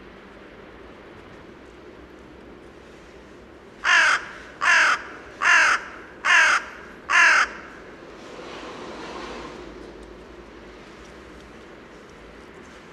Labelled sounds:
Carrion Crow (Corvus corone)
- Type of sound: call